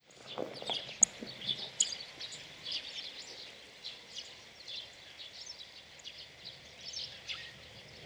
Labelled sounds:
Rustic Bunting (Emberiza rustica)
- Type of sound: call
- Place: Muraviovka Park, Russian Federation
- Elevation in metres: 120
- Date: 2016-04-19 07:58